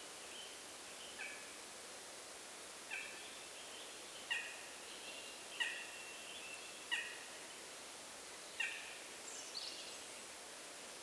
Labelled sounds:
Northern Goshawk (Accipiter gentilis)
- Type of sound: song